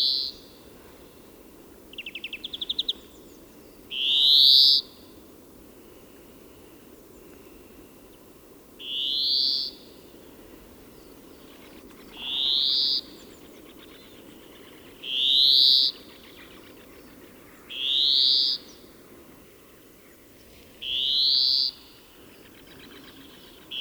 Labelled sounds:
European Greenfinch (Chloris chloris)
- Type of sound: song